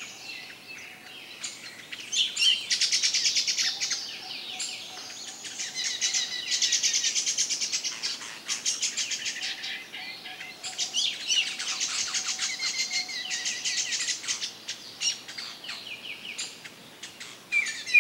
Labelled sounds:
Red-crowned Ant Tanager (Habia rubica)